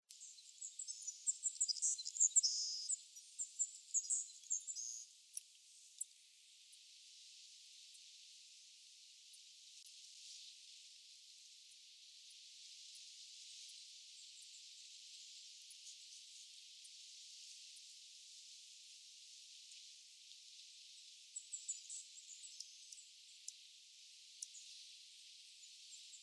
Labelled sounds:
Savannah Sparrow (Passerculus sandwichensis)
- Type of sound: call, song
- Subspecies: sanctorum
- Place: Isla San Benito Oeste, Baja California, Mexico
- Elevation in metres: 10
- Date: 2019-02-09 11:04
- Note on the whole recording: three birds, at least, out of same group of 8-10 (which includes some fledged juveniles); tick calls, songs, and some sort of incomplete song (e.g., after 0:02) and a different buzzy call series after 1:09; recording varies in relation to orientation of birds to crashing surf; birds singing from rocks or low scrub; interval altered at 1:57 for one more (good) song, and the same again at 2:04; one plus of these also in XC465402